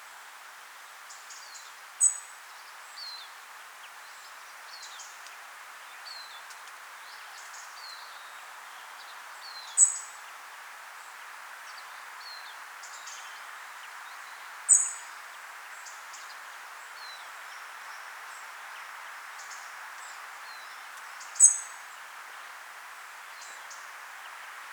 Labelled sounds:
European Robin (Erithacus rubecula)
- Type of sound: call
- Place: Lège-Cap-Ferret, Gironde, Nouvelle-Aquitaine, France
- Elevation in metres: 10
- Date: 2018-10-17 08:30